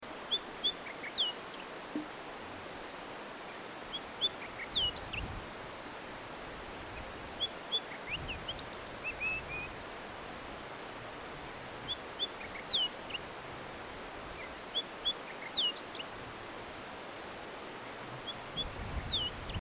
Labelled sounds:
Rufous Fieldwren (Calamanthus campestris)
- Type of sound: call
- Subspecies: winiam
- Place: Lake Tyrrell, Buloke Shire, Victoria, Australia
- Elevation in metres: 40
- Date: 2016-08-12 16:30